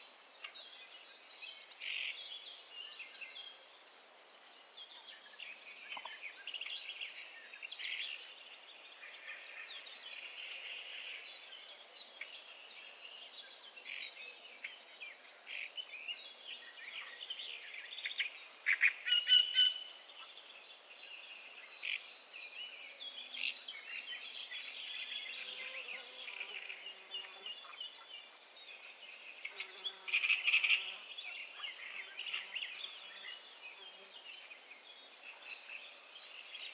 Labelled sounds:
Great Reed Warbler (Acrocephalus arundinaceus)